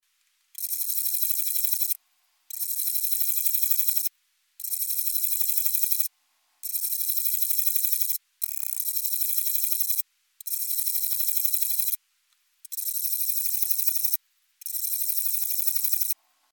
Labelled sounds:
Parnassos Greek Bush-cricket (Parnassiana parnassica)
- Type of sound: song
- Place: Viotia, Central Greece, Decentralized Administration of Thessaly and Central Greece, Greece
- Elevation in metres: 1700
- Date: 2011-09-04 03:30